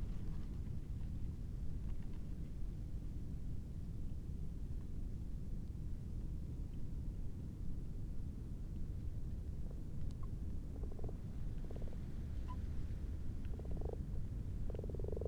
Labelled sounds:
Common Frog (Rana temporaria)
- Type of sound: advertisement call